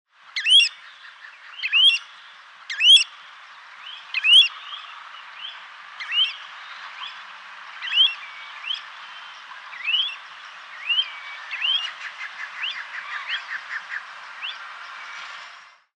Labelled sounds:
Pacific Golden Plover (Pluvialis fulva)
- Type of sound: call
- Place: Near Chouldari, South Andaman County, Andaman and Nicobar Islands, India
- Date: 2017-04-23 17:00